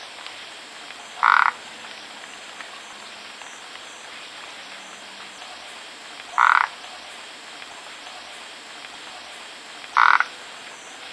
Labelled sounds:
Phyllomedusa burmeisteri
- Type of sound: territorial call
- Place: Córrego da Capivara, Cotia, São Paulo, Brazil
- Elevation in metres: 820
- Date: 1995-01-18 20:35
- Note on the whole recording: DCB 062-21